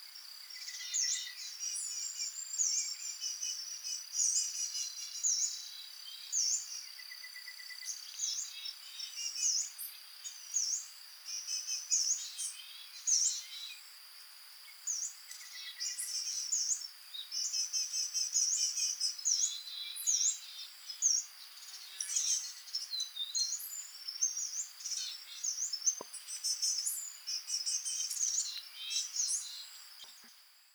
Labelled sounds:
White-bellied Erpornis (Erpornis zantholeuca)
- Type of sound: call